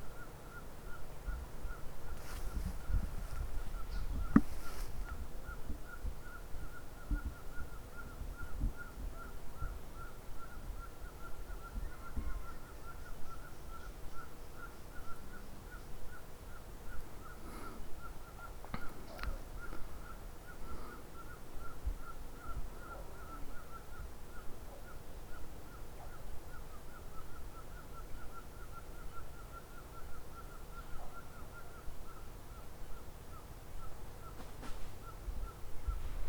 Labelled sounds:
Masked Trogon (Trogon personatus)